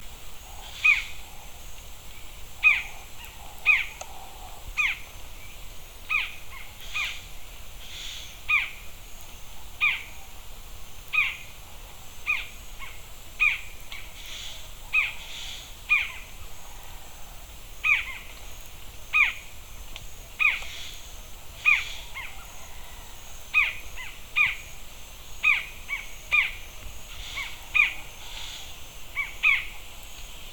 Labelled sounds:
Spot-backed Antwren (Herpsilochmus dorsimaculatus)